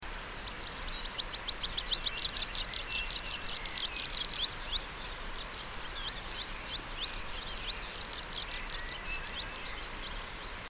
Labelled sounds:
Water Pipit (Anthus spinoletta)
- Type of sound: song
- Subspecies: spinoletta
- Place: Tarnawa Niżna, Bieszczady Mountains, Poland
- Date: 2011-04-03 9:30
- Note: Song from the ground by bird on feeding place near the nesting place